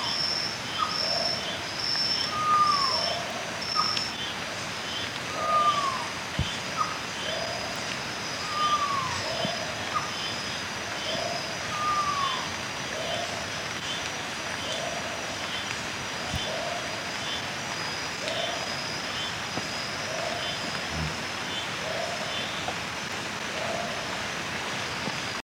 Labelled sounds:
Pavonine Quetzal (Pharomachrus pavoninus)
- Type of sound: song